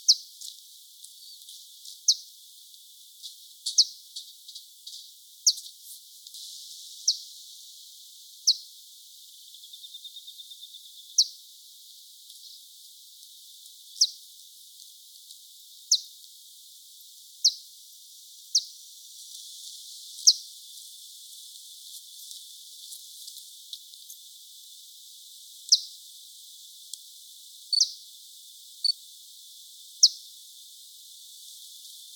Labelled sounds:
Rufous-collared Sparrow (Zonotrichia capensis)
- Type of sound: call